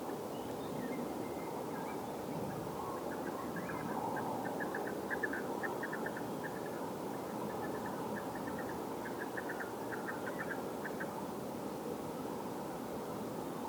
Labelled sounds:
Red-legged Partridge (Alectoris rufa)
- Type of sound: flight call, nocturnal flight call
- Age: adult
- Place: Light Oaks, Stoke-on-Trent, England, United Kingdom
- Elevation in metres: 220
- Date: 2021-03-31 05:00
- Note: Unattended noctural recording with shotgun microphone, this file from , file has had some noise reduction followed by amplification. Resolved with help from forum suggestion and has close match to XC493586